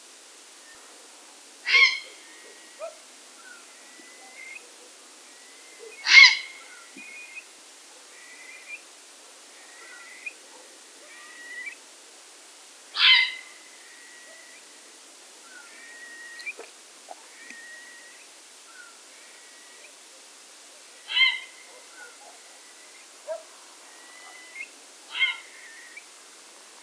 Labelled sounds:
Grey Heron (Ardea cinerea)
- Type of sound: flight call
- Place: Magliano in Toscana, Provincia di Grosseto, Toscana, Italy
- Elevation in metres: 130
- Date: 2004-03-30 21:30